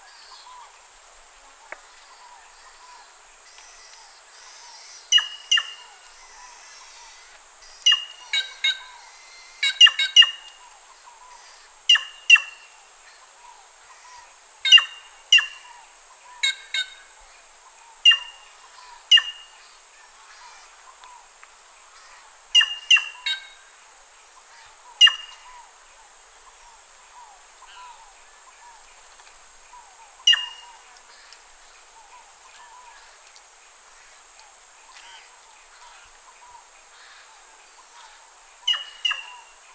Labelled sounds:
White-naped Jay (Cyanocorax cyanopogon)
- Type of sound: canto